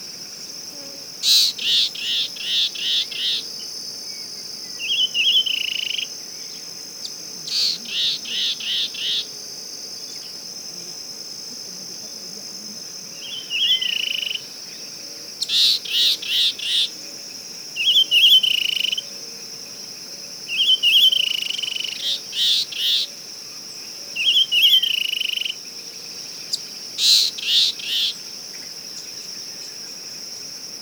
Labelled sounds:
Ashy-headed Greenlet (Hylophilus pectoralis)
- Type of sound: call, song
- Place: Parque Nacional de Ilha Grande, São Jorge do Patrocínio, Paraná., Brazil
- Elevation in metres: 380
- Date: 2021-11-01 10:00